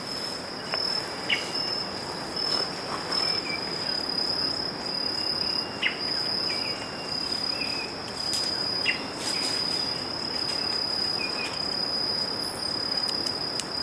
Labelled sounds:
Black-hooded Thrush (Turdus olivater)
- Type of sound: call
- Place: Altamira, Barinas, Venezuela
- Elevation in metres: 120
- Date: 1996-02-12 00:00